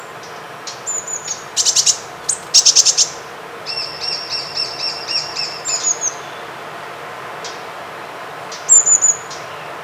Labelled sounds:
Lesser Spotted Woodpecker (Dryobates minor)
- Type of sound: song
- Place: Montpellier, Hérault, Occitanie, France
- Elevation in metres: 40
- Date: 2024-01-15 11:18